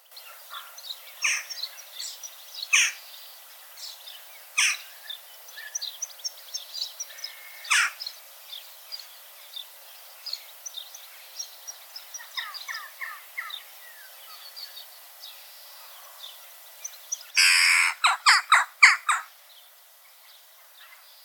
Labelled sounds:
Western Jackdaw (Coloeus monedula)
- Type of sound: call
- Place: Grosseto, Provincia di Grosseto, Toscana, Italy
- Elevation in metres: 0
- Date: 2015-06-30 08:00